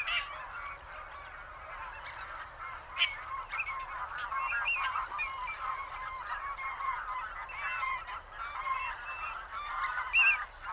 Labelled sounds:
Eurasian Teal (Anas crecca)
- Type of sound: display calls